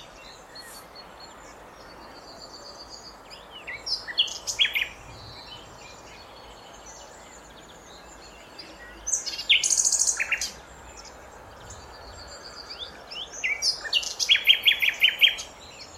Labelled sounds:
Common Nightingale (Luscinia megarhynchos)
- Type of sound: song